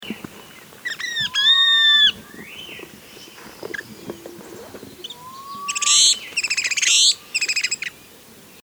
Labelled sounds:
Black-faced Laughingthrush (Trochalopteron affine)
- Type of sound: call
- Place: Eaglenest Pass, Eaglenest WLS, Arunachal Pradesh, India
- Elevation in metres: 2800
- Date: 2019-04-23 06:30